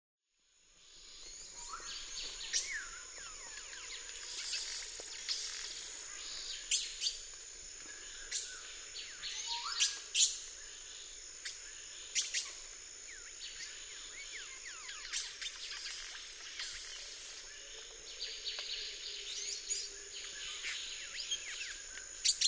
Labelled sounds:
Crested Malimbe (Malimbus malimbicus)
- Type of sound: call, song
- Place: Semuliki National Park, Bundibugyo, Western Region, Uganda
- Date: 2022-06-21 08:00